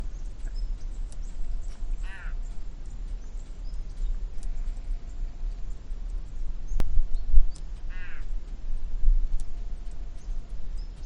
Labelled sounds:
Broad-billed Roller (Eurystomus glaucurus)
- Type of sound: call
- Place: Kolwezi, Katanga, Congo (Democratic Republic)
- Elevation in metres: 1300
- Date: 2017-11-04 09:30
- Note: Bird was perched in the open about 20 feet high, on a dead snag. Miombo scrub land East of Kolwezi, DRC. no signifiant changes to recording